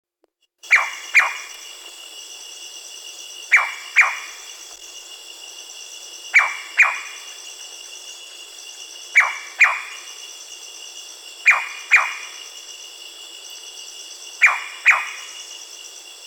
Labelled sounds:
Mees's Nightjar (Caprimulgus meesi)
- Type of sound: song
- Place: Riung, Flores, Indonesia
- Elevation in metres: 100
- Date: 2003-08-25
- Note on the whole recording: One of my best recordings of this recently described species (see Sangster & Rozendaal 2004). The birds are usually rather quiet in July-September when most birders are visiting Flores and Sumba. You will probably need to use playback to see this species in this period. The birds are much more vocal and easily found in November